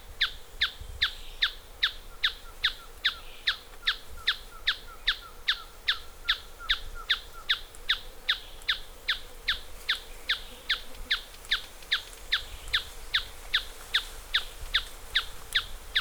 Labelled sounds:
Planalto Tapaculo (Scytalopus pachecoi)
- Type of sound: song